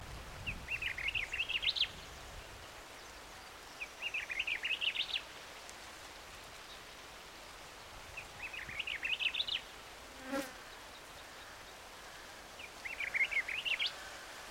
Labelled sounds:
Whistling Cisticola (Cisticola lateralis)
- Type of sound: song
- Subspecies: lateralis
- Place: Cosrou, Dabou, Lagunes, Ivory Coast
- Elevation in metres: 80
- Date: 2016-02-21 10:00